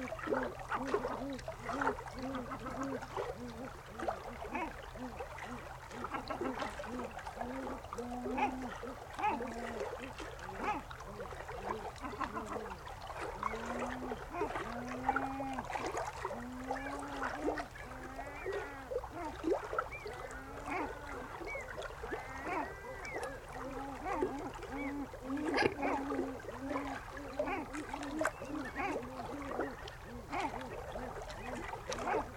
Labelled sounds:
Great Black-backed Gull (Larus marinus)
- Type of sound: song